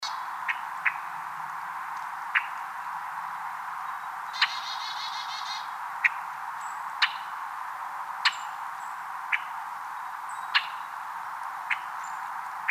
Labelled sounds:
Rusty Blackbird (Euphagus carolinus)
- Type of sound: call
- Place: Valley Forge National Historic Park (near Phoenixville), Montgomery, Pennsylvania, United States
- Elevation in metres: 20
- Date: 2014-03-16 09:39
- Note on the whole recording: 3 birds, short flight at 38s